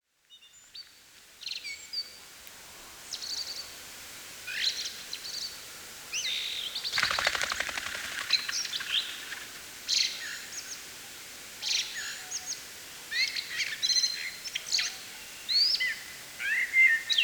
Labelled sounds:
Song Thrush (Turdus philomelos)
- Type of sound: song
- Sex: male
- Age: adult
- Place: Ejstrupholm, Ikast-Brande Municipality, Central Denmark Region, Denmark
- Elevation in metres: 80
- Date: 2023-03-17 18:36
- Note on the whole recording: Bird singing from a perch in a dead spruce. Wind noise reduced through EQ